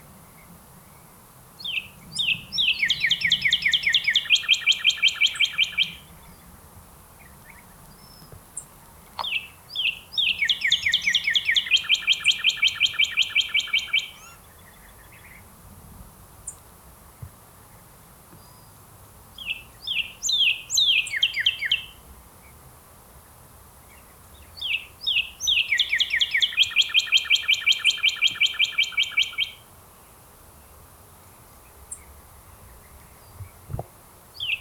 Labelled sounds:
Northern Cardinal (Cardinalis cardinalis)
- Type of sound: song